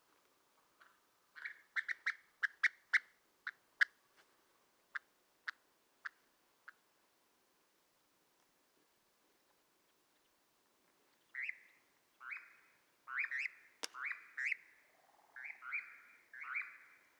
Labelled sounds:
European Nightjar (Caprimulgus europaeus)